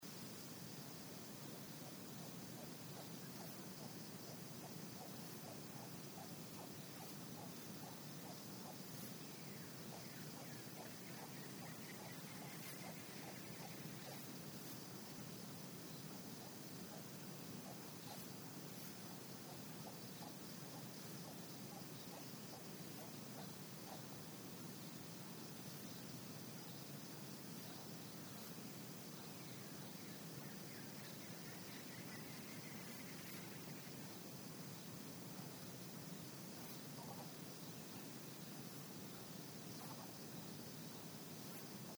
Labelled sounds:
Large-tailed Nightjar (Caprimulgus macrurus)
- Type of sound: call
- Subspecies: schlegelii
- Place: Morotai, nr Sidowa, North Maluku, Indonesia
- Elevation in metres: 70
- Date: 2014-09-08 04:48